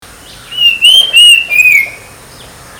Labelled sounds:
Puff-throated Babbler (Pellorneum ruficeps)
- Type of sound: call
- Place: Yeoor hills, Thane, Maharashtra, India
- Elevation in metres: 150
- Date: 2014-06-20 09:49